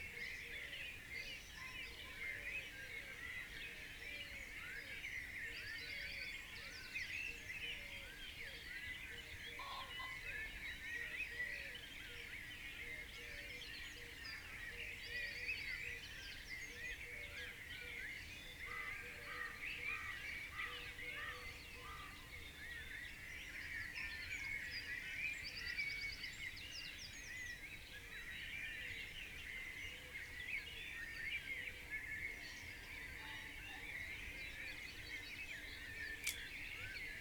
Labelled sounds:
Carrion Crow (Corvus corone)
- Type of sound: call